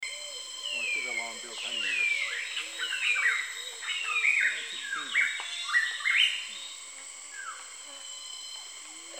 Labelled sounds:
Northern Variable Pitohui (Pitohui kirhocephalus)
- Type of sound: song
- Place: Jalan Korea, Nymbokrang, Indonesia
- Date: 2019-08-15 08:50